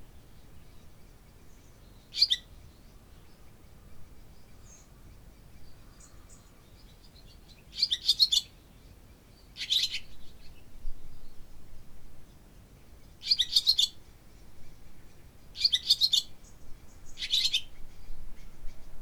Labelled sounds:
Barn Swallow (Hirundo rustica)
- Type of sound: call